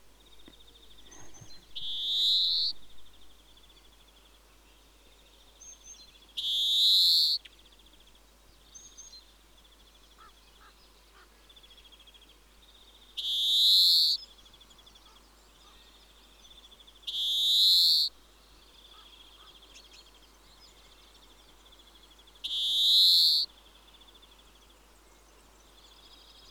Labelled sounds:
European Greenfinch (Chloris chloris)
- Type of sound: song